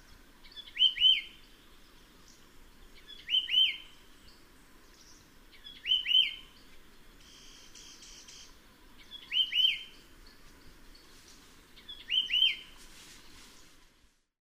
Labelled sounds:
Red-tailed Vanga (Calicalicus madagascariensis)